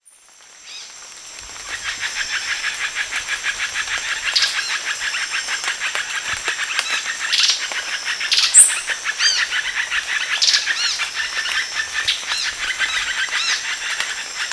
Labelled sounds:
Cinereous Antshrike (Thamnomanes caesius)
- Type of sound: alarm call, call
- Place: Roura, Montagne des Chevaux, French Guiana
- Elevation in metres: 110
- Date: 2020-06-20 07:30